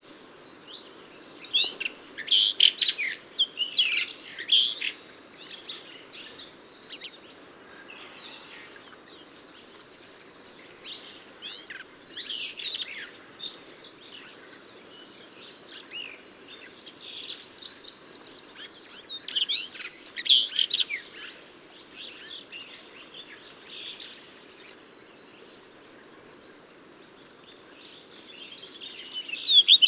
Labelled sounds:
Blue Rock Thrush (Monticola solitarius)
- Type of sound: song
- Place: PN de Monfrague, Extremadura, Spain
- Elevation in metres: 280
- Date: 2013-04-03 09:06